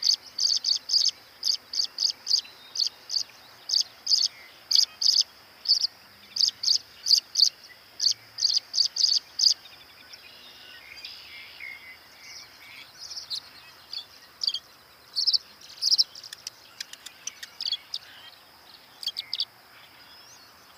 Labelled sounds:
Tree Swallow (Tachycineta bicolor)